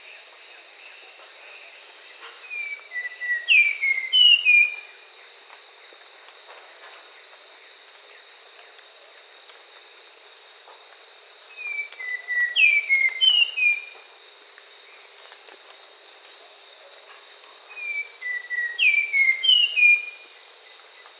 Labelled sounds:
Red-crowned Ant Tanager (Habia rubica)
- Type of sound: song
- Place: Serranía Sadiri, Madidi NP, La Paz, Bolivia
- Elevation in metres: 900
- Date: 2017-11-06 06:00